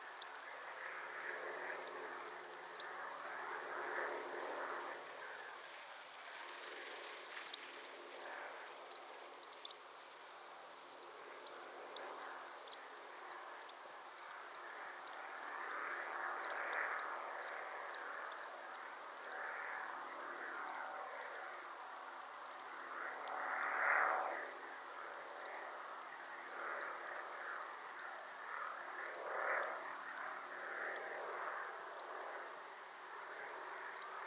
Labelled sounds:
Yellowhammer (Emberiza citrinella)
- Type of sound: flight call
- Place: Corbreuse, Essonne, Île-de-France, France
- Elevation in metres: 150
- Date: 2020-01-18 09:00